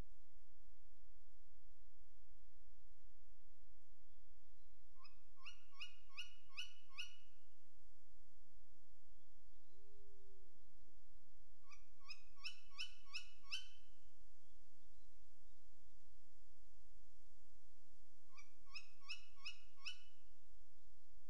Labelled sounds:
Tawny Owl (Strix aluco)
- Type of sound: call